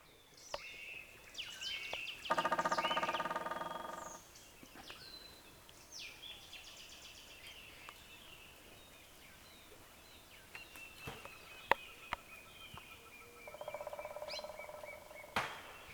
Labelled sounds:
Lineated Woodpecker (Dryocopus lineatus)
- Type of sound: drumming
- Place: Tumbes Province, Tumbes, Peru
- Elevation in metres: 70
- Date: 2018-12-12 08:00